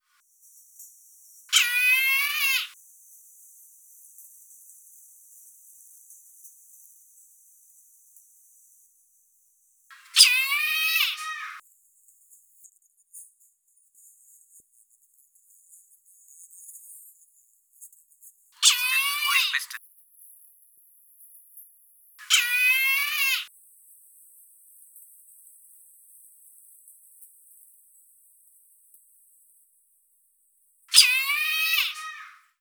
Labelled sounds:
Brahminy Kite (Haliastur indus)
- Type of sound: call
- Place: Kuttampuzha, Ernakulam, Kerala, India
- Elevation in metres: 50
- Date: 2018-12-10 17:30